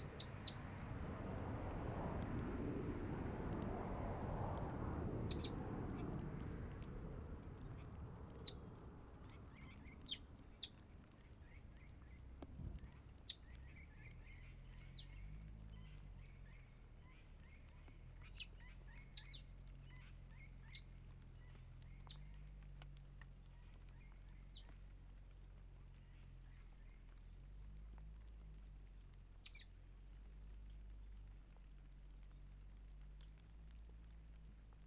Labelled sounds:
Rufous-sided Crake (Laterallus melanophaius)
- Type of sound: song